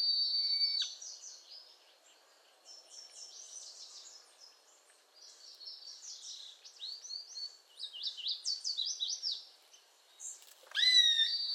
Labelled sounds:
Grey Hawk (Buteo plagiatus)
- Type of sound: call